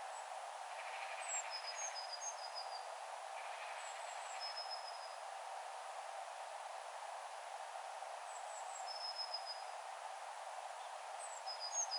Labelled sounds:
Eurasian Magpie (Pica pica)
- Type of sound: call